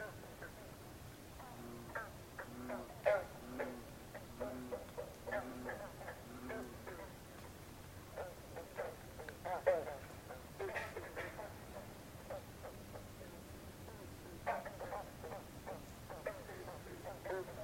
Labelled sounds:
Bronze Frog (Aquarana clamitans)
- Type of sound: advertisement call